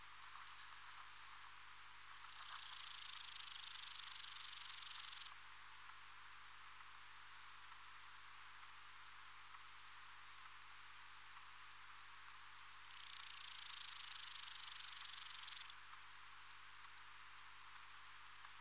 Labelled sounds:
Omocestus haemorrhoidalis
- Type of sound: calling song
- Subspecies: haemorrhoidalis
- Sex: male
- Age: adult
- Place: Töv Aimag, bewaldete Hügel, ca. 20 km nördl. Tereldsch, Mongolia
- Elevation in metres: 1850
- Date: 1997-08-15 17:30
- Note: Filename: omohae03.wav; light: in sunlight; tape no.: S97/1; oder CHA034; Temperatur geschaetzt